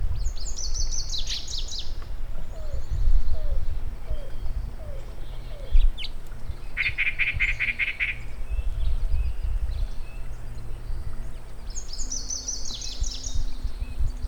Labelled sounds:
Yellow-billed Cuckoo (Coccyzus americanus)
- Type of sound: call
- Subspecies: occidentalis
- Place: Paonia, Delta Co., Colorado, United States
- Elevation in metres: 1768
- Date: 2008-07-08 17:20